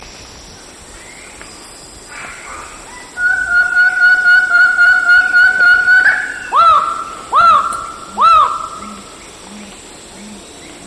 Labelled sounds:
Greater Bird-of-paradise (Paradisaea apoda)
- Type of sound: song
- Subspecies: novaeguineae
- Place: Kuala Kencana, Freeport, Papua, Indonesia
- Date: 2002-04-07 08:41